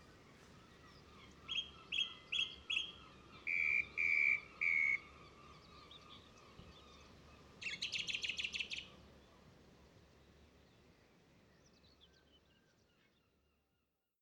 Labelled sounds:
Song Thrush (Turdus philomelos)
- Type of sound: song